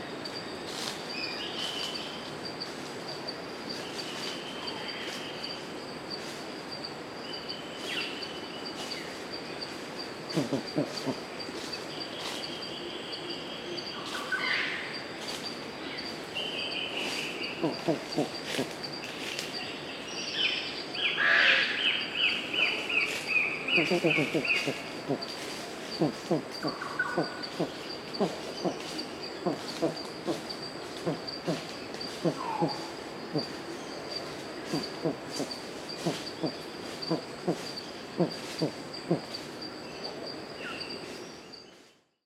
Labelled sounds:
Australian Brushturkey (Alectura lathami)
- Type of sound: call